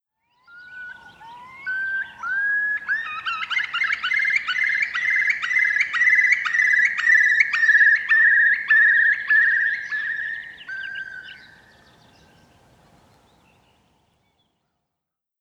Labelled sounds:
Eurasian Curlew (Numenius arquata)
- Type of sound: song
- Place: Skärjavan, Rönnholm, Nordmaling Municipality, Västerbottens län, Sweden
- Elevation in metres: 10
- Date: 2021-05-14 06:30